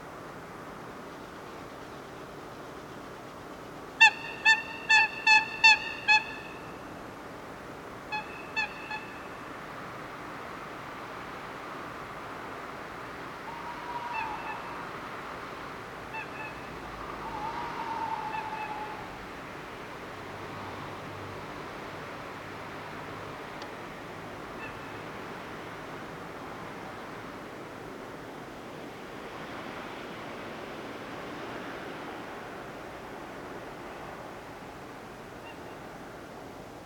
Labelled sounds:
Eurasian Coot (Fulica atra)
- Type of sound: nocturnal flight call
- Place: Les Molières, Essonne, Île-de-France, France
- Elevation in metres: 170
- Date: 2022-02-10 00:00